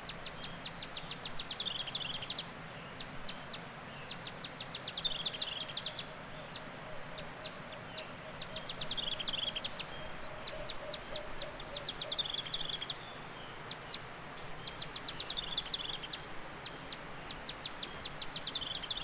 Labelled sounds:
Buff-winged Cinclodes (Cinclodes fuscus)
- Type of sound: song